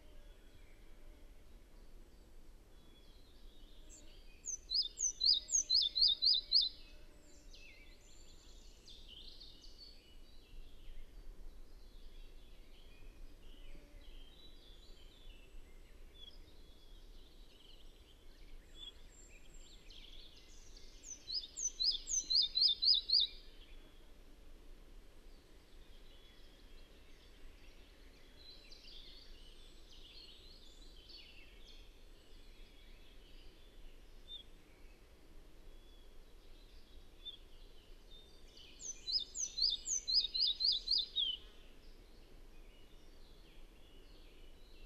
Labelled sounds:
Red-breasted Flycatcher (Ficedula parva)
- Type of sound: song